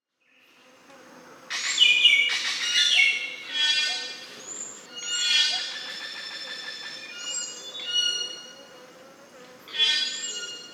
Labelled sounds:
Spangled Drongo (Dicrurus bracteatus)
- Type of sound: call, song
- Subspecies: carbonarius
- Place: near Marandan Weser, Batanta, Indonesia
- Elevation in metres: 30
- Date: 2019-08-24 08:00